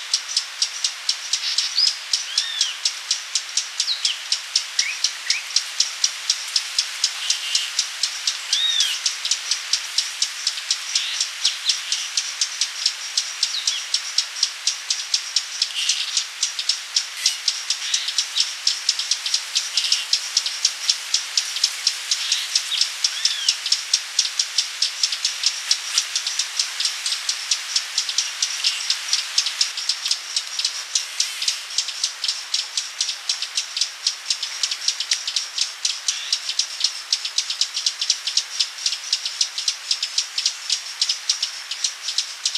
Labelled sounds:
Plain Flowerpecker (Dicaeum minullum)
- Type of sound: alarm call